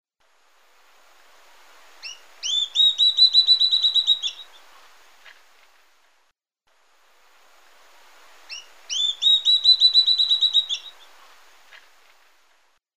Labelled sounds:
Barred Becard (Pachyramphus versicolor)
- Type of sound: song
- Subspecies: versicolor
- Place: Pichincha: Mindo area, Ecuador
- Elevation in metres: 1600